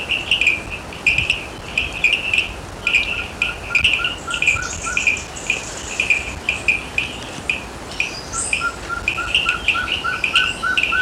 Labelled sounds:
Andean Pygmy Owl (Glaucidium jardinii)
- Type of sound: duet